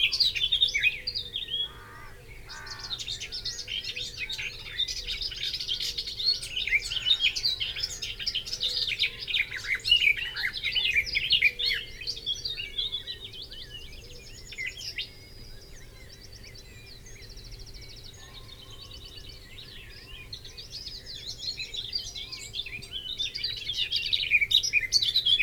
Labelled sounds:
Garden Warbler (Sylvia borin)
- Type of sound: song